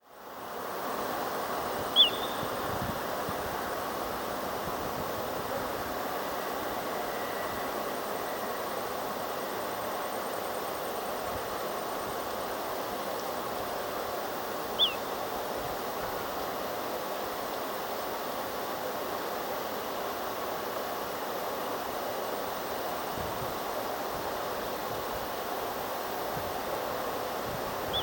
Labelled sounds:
Little Ringed Plover (Charadrius dubius)
- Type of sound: nocturnal flight call, nocturnal flight call
- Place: Tarnos, Landes, Nouvelle-Aquitaine, France
- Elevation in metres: 40
- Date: 2020-07-21 02:06